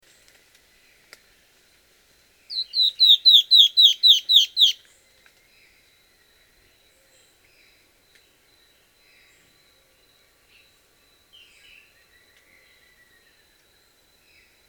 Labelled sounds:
Star-throated Antwren (Rhopias gularis)
- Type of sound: song
- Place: RPPN Serra Bonita, Camacan-BA, Bahia, Brazil
- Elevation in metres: 800
- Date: 2020-08-02 07:30